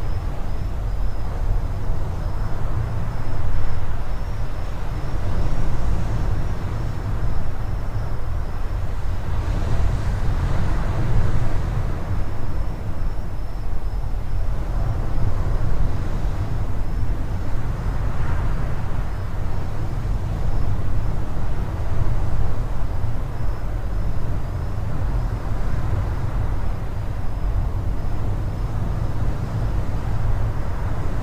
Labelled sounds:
White-rumped Swift (Apus caffer)